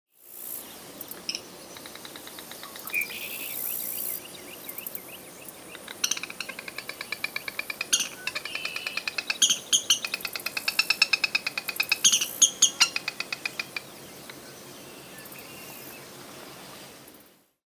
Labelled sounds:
Purple Gallinule (Porphyrio martinica)
- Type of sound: call
- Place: Savannah NWR, Jasper County, South Carolina, United States
- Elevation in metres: 0
- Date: 2016-07-04 13:14